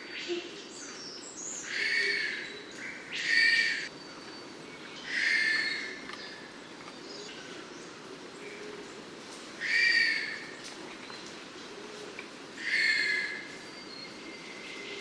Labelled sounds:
Cinnamon-browed Melidectes (Melidectes ochromelas)
- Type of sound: call